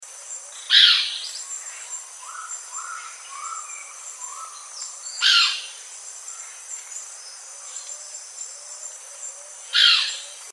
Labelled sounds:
Long-billed Honeyeater (Melilestes megarhynchus)
- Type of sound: call
- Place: Nimbokrang, Indonesia
- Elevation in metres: 40
- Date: 2009-07-30